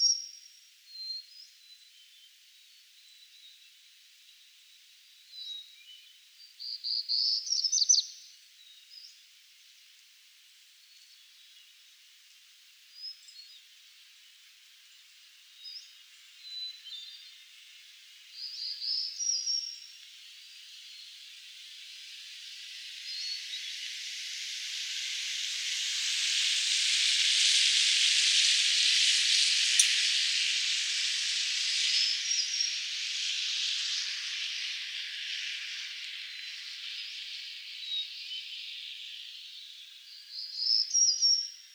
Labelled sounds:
Townsend's Warbler (Setophaga townsendi)
- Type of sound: song